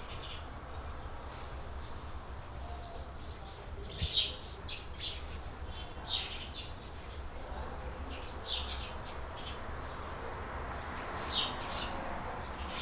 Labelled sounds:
House Sparrow (Passer domesticus)
- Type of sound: call